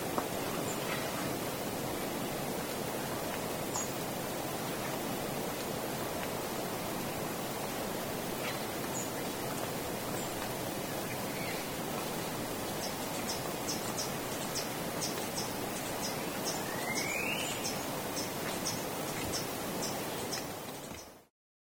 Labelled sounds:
Highland Guan (Penelopina nigra)
- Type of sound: song